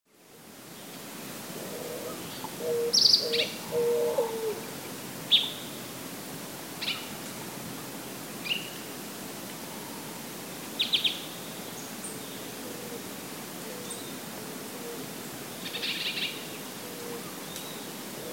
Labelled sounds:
West Peruvian Dove (Zenaida meloda)
- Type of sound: song
- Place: Reserva Natural La Ceiba (Zapotillo - Loja) Cabeza de Toro, Ecuador
- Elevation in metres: 460
- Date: 2014-09-05 06:30